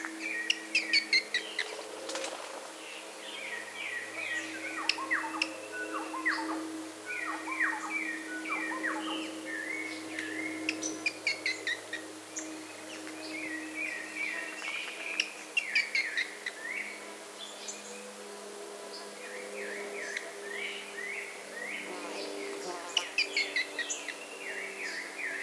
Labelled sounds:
Pearly-vented Tody-Tyrant (Hemitriccus margaritaceiventer)
- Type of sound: call
- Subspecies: septentrionalis
- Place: Mana Dulce, Cundinamarca, Colombia
- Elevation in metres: 380
- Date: 2020-03-06 16:30